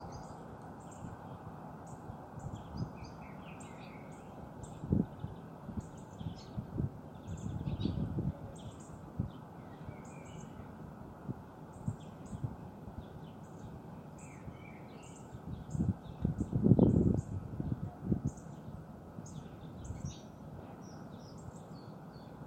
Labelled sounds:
Hawfinch (Coccothraustes coccothraustes)
- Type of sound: call
- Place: Observatorielunden (near Stockholm), Stockholm Municipality, Stockholms län, Sweden
- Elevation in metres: 40
- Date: 2021-05-01 07:30